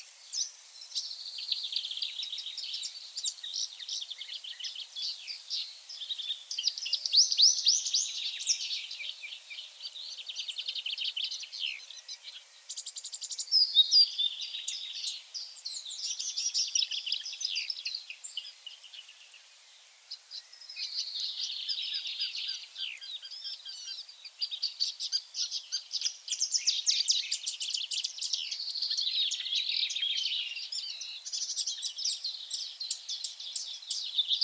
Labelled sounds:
Marsh Warbler (Acrocephalus palustris)